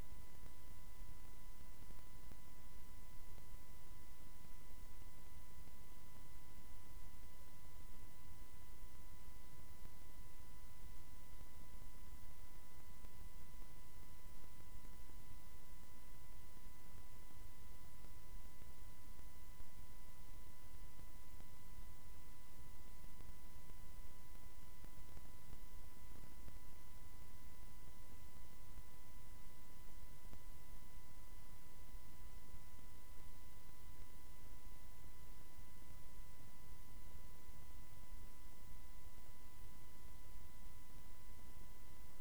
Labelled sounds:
Chorthippus binotatus
- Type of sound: calling song